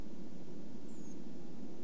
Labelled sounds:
Redwing (Turdus iliacus)
- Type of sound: nocturnal flight call
- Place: Beaumont-lès-Valence, Drôme, Auvergne-Rhône-Alpes, France
- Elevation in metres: 150
- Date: 2020-03-27 00:07